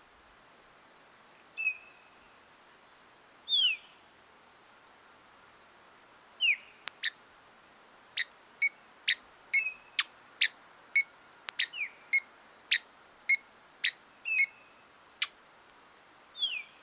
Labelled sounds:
Hooded Visorbearer (Augastes lumachella)
- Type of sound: song